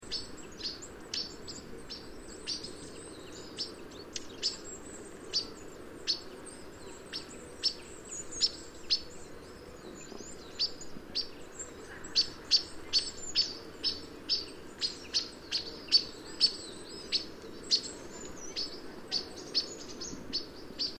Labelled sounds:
European Pied Flycatcher (Ficedula hypoleuca)
- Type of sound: call
- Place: Guils-Fontanera, La Cerdanya, Catalunya, Spain
- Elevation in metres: 1900
- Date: 2016-09-03 14:27
- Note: Migrant bird